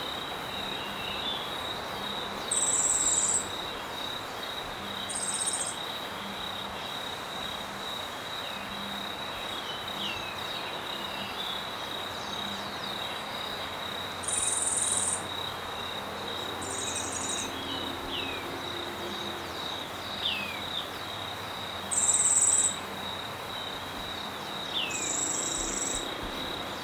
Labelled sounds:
Yellow-faced Grassquit (Tiaris olivaceus)
- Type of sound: song